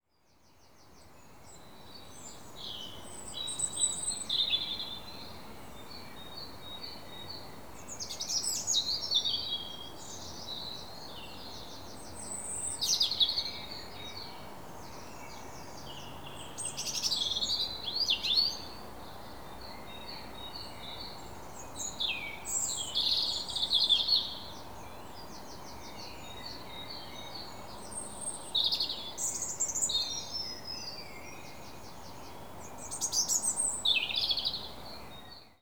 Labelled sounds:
European Robin (Erithacus rubecula)
- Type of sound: dawn song, song
- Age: adult
- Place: Kew Gardens Lion Gate (Stop P) (near Richmond), Greater London, England, United Kingdom
- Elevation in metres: 10
- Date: 2023-04-29 05:30
- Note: Dawn Chorus